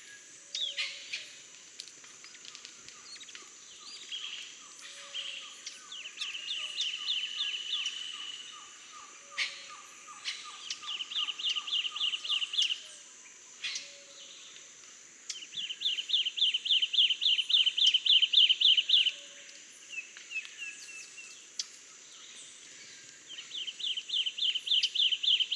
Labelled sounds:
Lemon-chested Greenlet (Hylophilus thoracicus)
- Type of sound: song